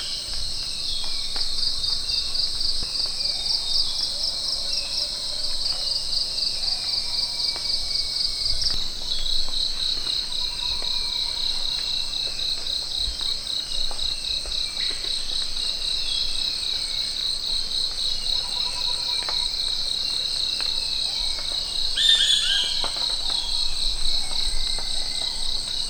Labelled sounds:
Crimson-winged Woodpecker (Picus puniceus)
- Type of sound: song